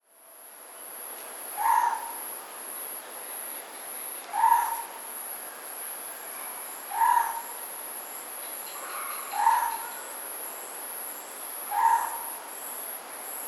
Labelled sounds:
Lineated Barbet (Psilopogon lineatus)
- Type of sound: call
- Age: adult
- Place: BirdLife International (Asia) Office, Singapore
- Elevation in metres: 10
- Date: 2023-09-28 19:00